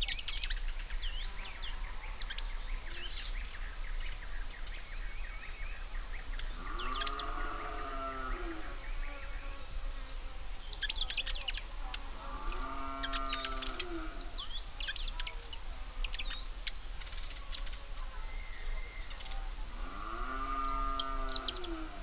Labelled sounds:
Regal Sunbird (Cinnyris regius)